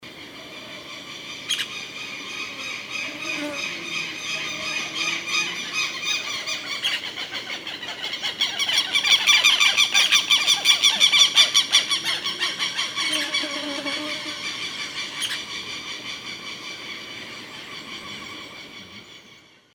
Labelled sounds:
Southern Lapwing (Vanellus chilensis)
- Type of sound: flight call
- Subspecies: lampronotus
- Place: Sao Francisco de Paula, Brazil
- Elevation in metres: 960
- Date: 2002-11-27 10:27
- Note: Several birds in flight over the Hotel Veraneio Hampel